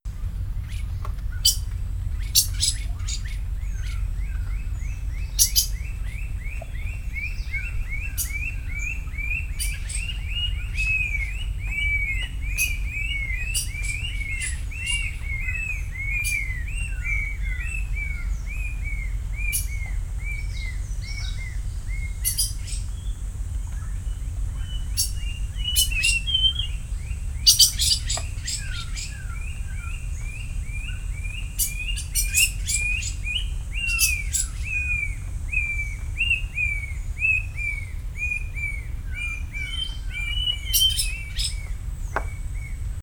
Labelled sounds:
Black-breasted Puffbird (Notharchus pectoralis)
- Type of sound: song
- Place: Escobal Road, Colón, Panama
- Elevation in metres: 100
- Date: 2017-12-30 07:35
- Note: A pair singing from the treetops, out of view